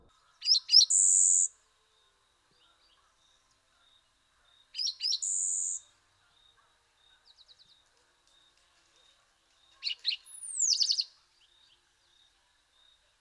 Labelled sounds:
Spotted Towhee (Pipilo maculatus)
- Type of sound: song
- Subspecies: oaxacae
- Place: San Agustín Etla, Oaxaca, Mexico
- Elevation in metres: 1800
- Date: 2020-07-19 10:00
- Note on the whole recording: wildtronics mono amplified, Tascam Dr05 normalized -10db, aufilter